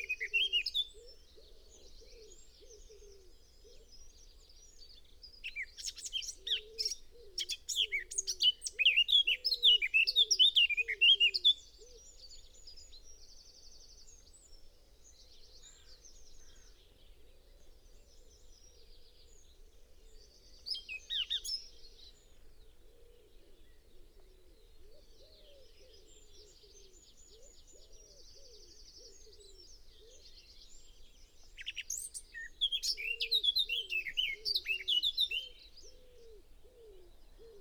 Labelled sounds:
Eurasian Blackcap (Sylvia atricapilla)
- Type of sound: song